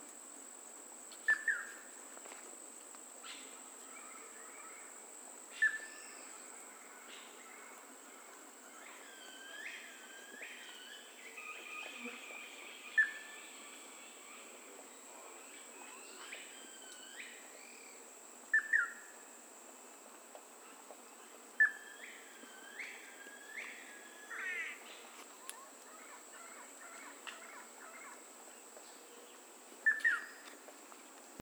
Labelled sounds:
Lance-tailed Manakin (Chiroxiphia lanceolata)
- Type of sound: call